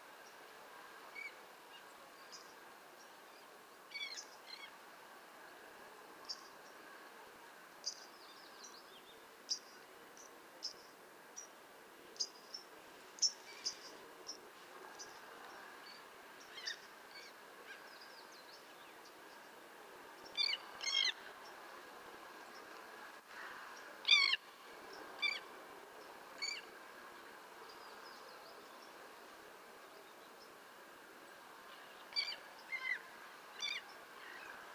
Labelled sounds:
Royal Tern (Thalasseus maximus)
- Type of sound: call